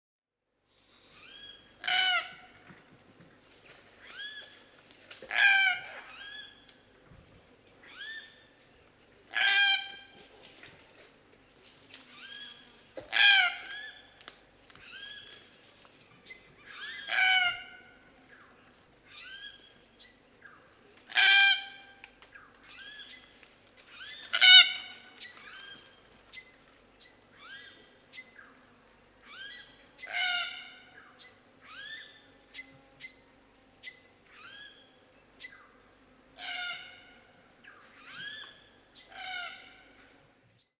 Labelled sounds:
Red-tailed Black Cockatoo (Calyptorhynchus banksii)
- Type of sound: call
- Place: Kakadu National Park (near Kakadu), Northern Territory, Australia
- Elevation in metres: 10
- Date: 2012-11-14 09:00